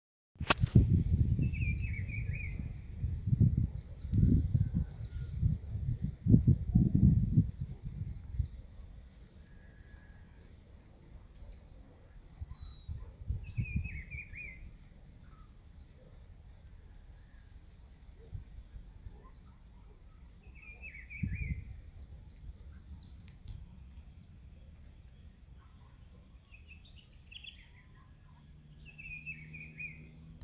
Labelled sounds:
Black-billed Peppershrike (Cyclarhis nigrirostris)
- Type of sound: call, song
- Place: Marinilla, Marinilla, Antioquia, Colombia
- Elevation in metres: 2100
- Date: 2020-06-28 04:30
- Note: Grabado con celular Samsung y convertido a mp3 de forma online. El sonido comienza y se escucha de nuevo en los segundos 13, 20 y 29